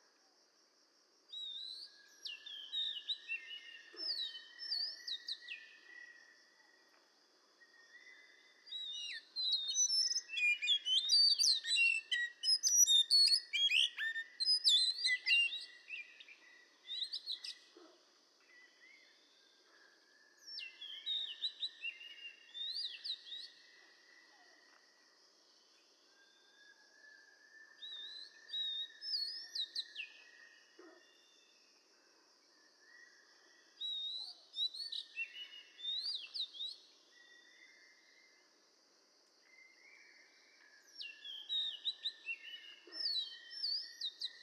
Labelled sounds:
Blue Whistling Thrush (Myophonus caeruleus)
- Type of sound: song